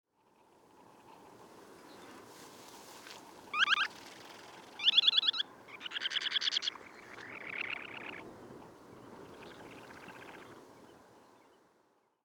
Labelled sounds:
Semipalmated Sandpiper (Calidris pusilla)
- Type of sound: alarm call
- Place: Barrow, North Slope Borough, Alaska, United States
- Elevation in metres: 0
- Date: 2017-06-11 19:41